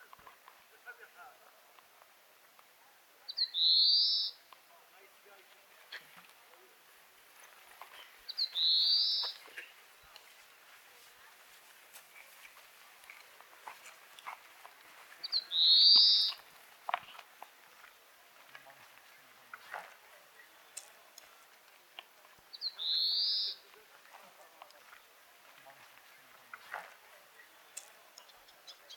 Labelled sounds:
European Greenfinch (Chloris chloris)
- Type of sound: call